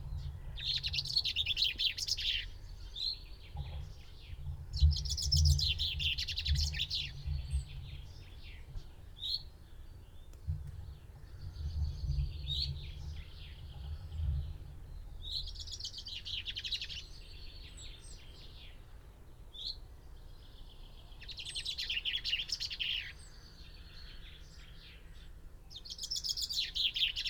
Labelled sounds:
Common Chaffinch (Fringilla coelebs)